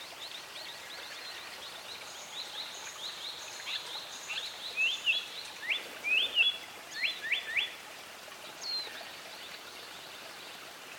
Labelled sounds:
Japanese Paradise Flycatcher (Terpsiphone atrocaudata)
- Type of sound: song
- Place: Gunsan, Jeollabuk-do, South Korea
- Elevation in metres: 0
- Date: 2021-06-04 08:00